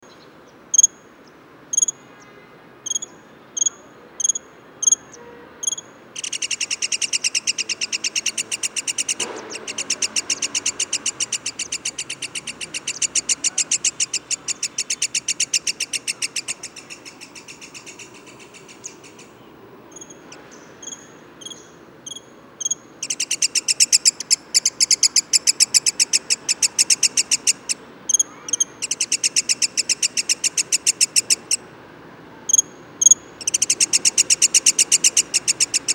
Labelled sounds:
Black-headed Sibia (Heterophasia desgodinsi)
- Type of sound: alarm call
- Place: Central Da Lạt, Lam Dong, Vietnam
- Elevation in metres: 1500
- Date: 2013-01-06 15:48